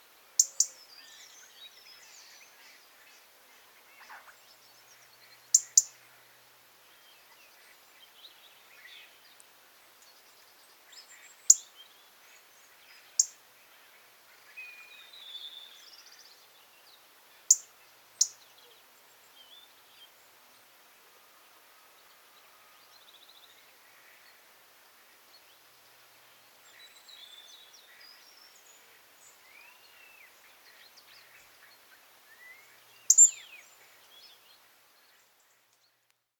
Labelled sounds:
European Robin (Erithacus rubecula)
- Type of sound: call